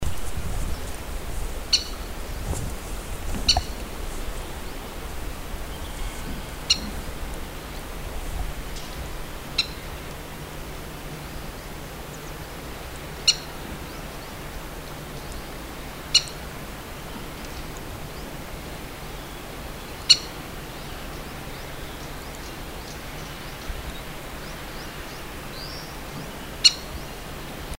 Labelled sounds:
Crested Kingfisher (Megaceryle lugubris)
- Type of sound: call
- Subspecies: continentalis
- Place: Garija Temple, Kosi River, Uttarakhand, India
- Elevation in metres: 600
- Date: 2011-03-03